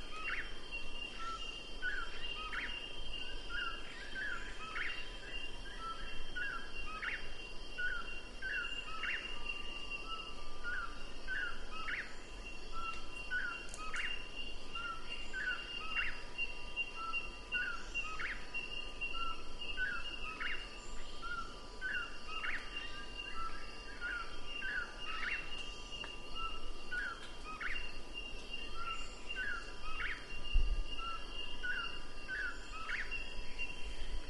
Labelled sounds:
Large-headed Flatbill (Ramphotrigon megacephalum)
- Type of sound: song